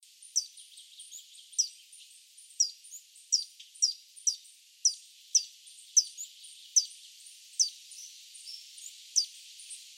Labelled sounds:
Red-billed Streamertail (Trochilus polytmus)
- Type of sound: call
- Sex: female
- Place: Wiltshire, Saint James Parish, Jamaica
- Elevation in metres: 280
- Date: 2016-03-11 08:30